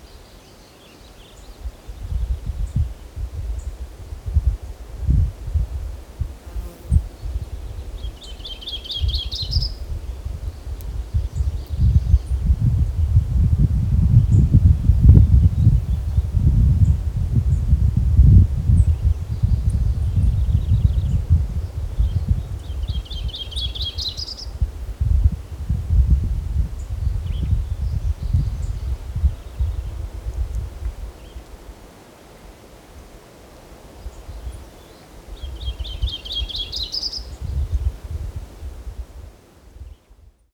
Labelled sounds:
Audubon's Warbler (Setophaga auduboni)
- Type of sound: song